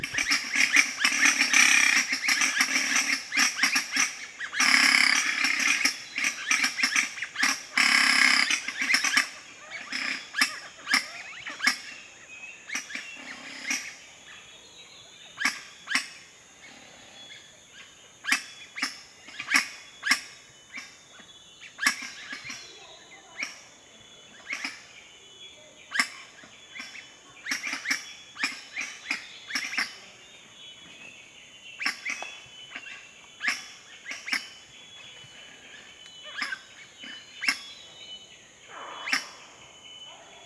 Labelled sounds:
Crested Guineafowl (Guttera pucherani)
- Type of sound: song
- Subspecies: verreauxi
- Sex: female, male
- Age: adult
- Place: Kakamega Forest Reserve, Kenya
- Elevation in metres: 1600
- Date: 2023-06-05 07:00